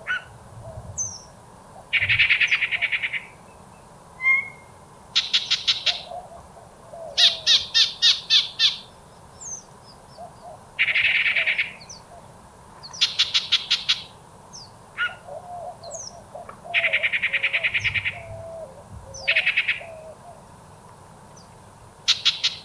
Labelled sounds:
Yellow-breasted Chat (Icteria virens)
- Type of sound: song